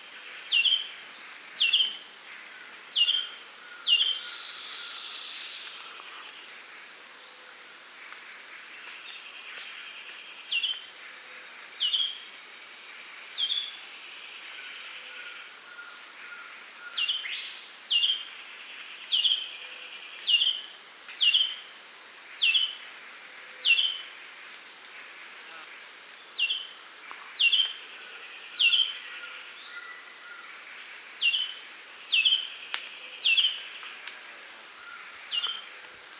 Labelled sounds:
Guianan Tyrannulet (Zimmerius acer)
- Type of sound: dawn song